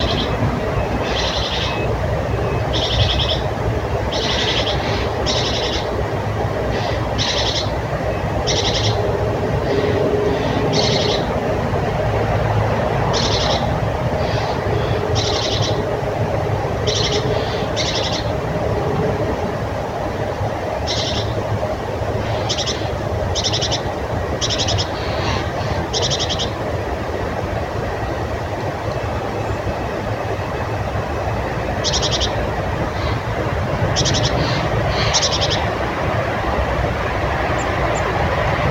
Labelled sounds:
Great Tit (Parus major)
- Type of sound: call
- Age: adult
- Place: Legnaro, Province of Padua, Veneto, Italy
- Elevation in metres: 10
- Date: 2023-02-24 16:00